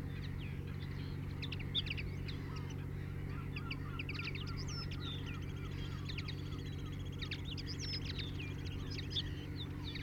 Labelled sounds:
Common Linnet (Linaria cannabina)